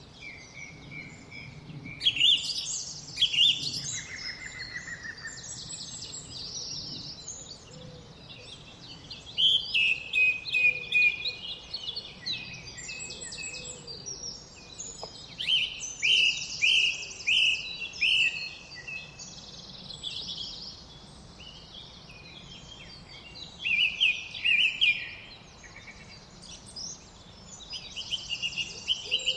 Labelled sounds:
Song Thrush (Turdus philomelos)
- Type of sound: song